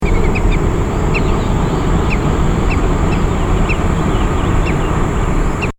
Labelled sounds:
Lesser Yellowlegs (Tringa flavipes)
- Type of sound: call
- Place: Minatitlan, refineria de SAnta Alejandrina, Veracruz, Mexico
- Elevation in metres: 10
- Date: 2011-07-30
- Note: noise of refinery in back, calls when take off